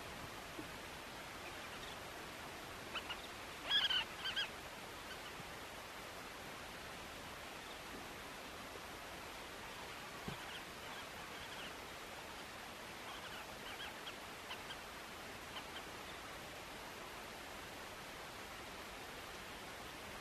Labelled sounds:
Collared Pratincole (Glareola pratincola)